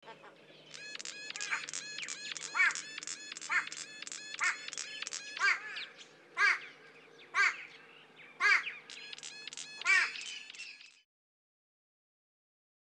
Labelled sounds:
White-bellied Go-away-bird (Crinifer leucogaster)
- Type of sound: call
- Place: Amboseli National Park, Kenya
- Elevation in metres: 1100
- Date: 1997-02-16 07:30